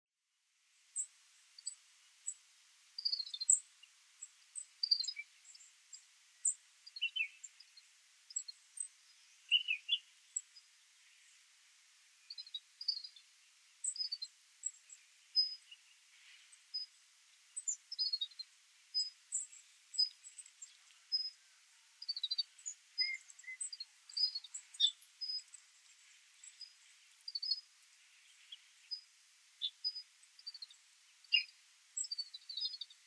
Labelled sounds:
Black-headed Greenfinch (Chloris ambigua)
- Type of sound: song
- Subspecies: ambigua
- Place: Heilongtan Park, Lijiang, Yunnan, China
- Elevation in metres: 2400
- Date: 2021-07-09 13:00